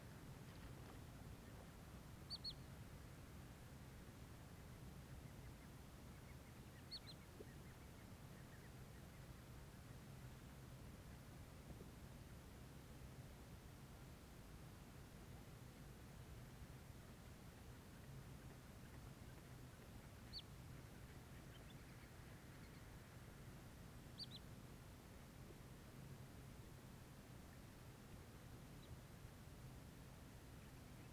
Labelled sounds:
Wood Sandpiper (Tringa glareola)
- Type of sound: call
- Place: Gmina Rydzyna (near Dąbcze), leszczyński, Greater Poland Voivodeship, Poland
- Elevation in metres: 90
- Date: 2019-08-27 02:30
- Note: Nocturnal recording at smalll shallow water resevoir close to small city. Recorder Zoom H1